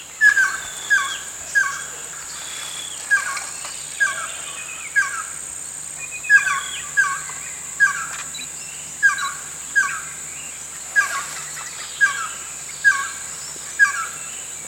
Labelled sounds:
Ruddy Kingfisher (Halcyon coromanda)
- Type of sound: call
- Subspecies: minor
- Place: Menanggol tributary, Lower Kinabatangan River, Sabah, Borneo, Malaysia
- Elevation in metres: 20
- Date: 2018-02-21 10:00